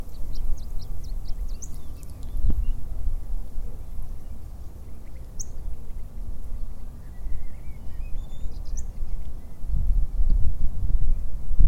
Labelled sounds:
Corn Bunting (Emberiza calandra)
- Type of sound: alarm call, call
- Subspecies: calandra
- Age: adult
- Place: Los Rodeos (La Laguna), Tenerife, Canary Islands, Spain
- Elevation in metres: 650
- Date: 2020-05-29 18:00
- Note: The bird was close to my position, calling from a broom (Cytisus scoparius). There is some wind noise in the recording